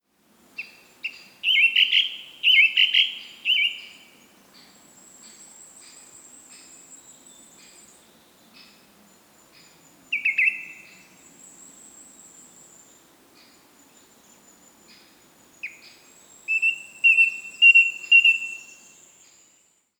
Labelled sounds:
Song Thrush (Turdus philomelos)
- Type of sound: song
- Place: Escoussens, Tarn, Occitanie, France
- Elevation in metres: 850
- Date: 2017-05-04 17:14
- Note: Same bird as XC385873 and XC385874. High-pass filter (500Hz, 6dB)